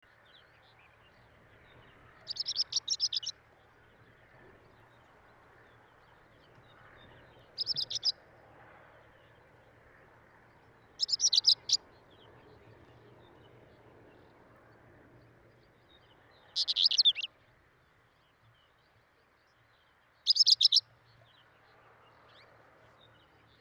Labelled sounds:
Pied Wheatear (Oenanthe pleschanka)
- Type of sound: song
- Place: Kakheti, Georgia
- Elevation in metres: 750
- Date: 2009-05-23 18:00